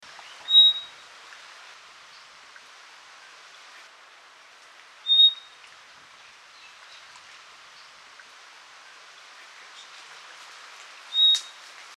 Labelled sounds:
Mangrove Whistler (Pachycephala cinerea)
- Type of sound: call
- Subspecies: cinerea
- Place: Menjangan Is Bali, Kabupaten Buleleng, Bali, Indonesia
- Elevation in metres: 60
- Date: 2017-08-23 09:24